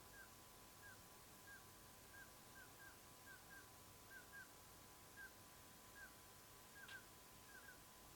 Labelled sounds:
Common Scoter (Melanitta nigra)
- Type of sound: nocturnal flight call
- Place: Dompierre-sur-Yon, Vendée, Pays de la Loire, France
- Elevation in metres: 60
- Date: 2021-04-08 23:11
- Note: flock migrating far from the sea